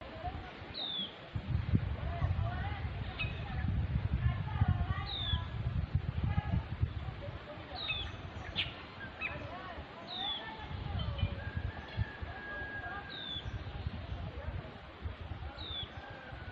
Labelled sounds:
Pale White-eye (Zosterops flavilateralis)
- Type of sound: call
- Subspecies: flavilateralis
- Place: Mandegee farm, oloitoktok, Kenya
- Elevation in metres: 1500
- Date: 2020-10-01